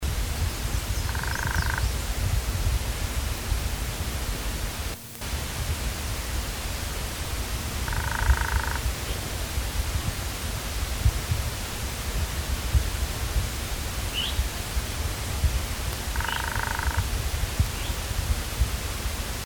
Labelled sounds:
Bar-bellied Woodpecker (Veniliornis nigriceps)
- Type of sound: drum
- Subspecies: equifasciatus
- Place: Zamora-Chinchipe: Cerro Plateado camp 3, Ecuador
- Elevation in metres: 2600
- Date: 2012-08-25 06:45